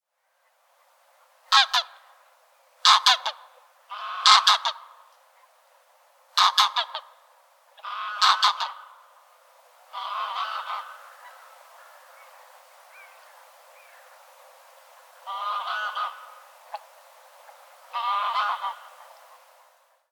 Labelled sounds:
Greylag Goose (Anser anser)
- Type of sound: call
- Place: Angelteich Ruesdorfer Moor, Heide, Schleswig-Holstein, Germany
- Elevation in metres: 0
- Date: 2013-03-31 11:15
- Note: Sound was trapped at a big bog pond surrounded by shrubs and some trees, all around meadows